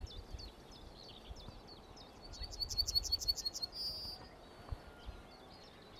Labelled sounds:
Yellowhammer (Emberiza citrinella)
- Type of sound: song
- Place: Tershakiv, Horodots'kyi district, Lviv Oblast, Ukraine
- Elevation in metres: 260
- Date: 2017-06-11 13:00